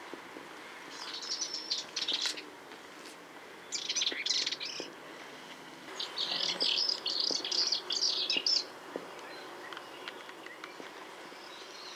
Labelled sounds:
Moltoni's Warbler (Curruca subalpina)
- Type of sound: song